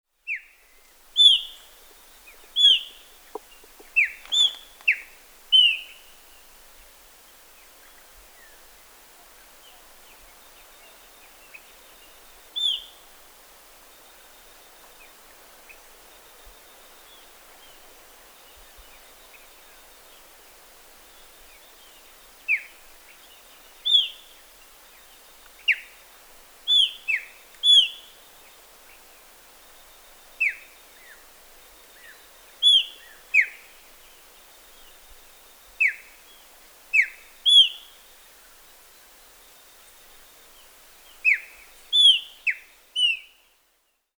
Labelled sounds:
Chopi Blackbird (Gnorimopsar chopi)
- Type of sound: canto
- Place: Campina do Bananal - parada carro, Brazil
- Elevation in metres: 1080
- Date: 2019-08-28 09:10